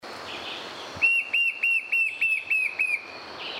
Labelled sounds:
White-shouldered Fire-eye (Pyriglena leucoptera)
- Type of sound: song
- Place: Patrocínio, Minas Gerais State, Brazil
- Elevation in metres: 950
- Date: 2011-11-16 07:00